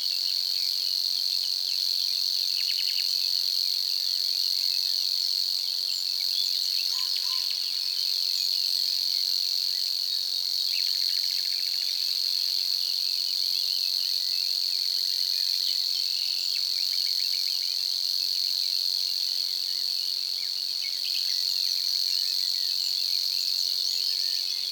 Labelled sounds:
Savi's Warbler (Locustella luscinioides)